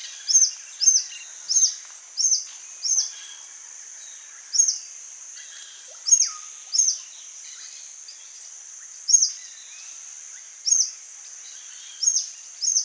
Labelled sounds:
Olive-spotted Hummingbird (Talaphorus chlorocercus)
- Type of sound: song